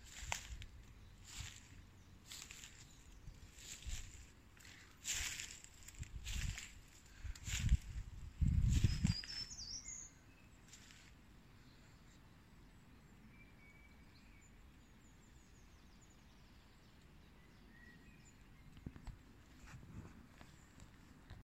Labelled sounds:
Short-toed Treecreeper (Certhia brachydactyla)
- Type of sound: song